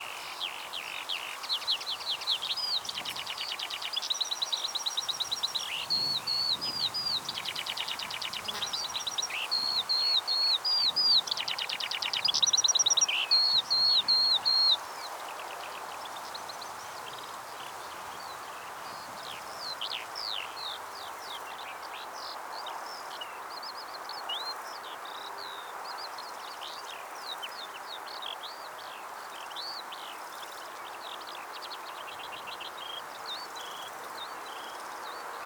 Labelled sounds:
Eurasian Skylark (Alauda arvensis)
- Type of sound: song
- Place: Pola Irygacyjne, Wrocław, Województwo dolnośląskie, Poland
- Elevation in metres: 110
- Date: 2018-06-01 12:00
- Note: Bird singing in flight above communal leach fields (meadow type vegetation). Some background noises are from a nearby highway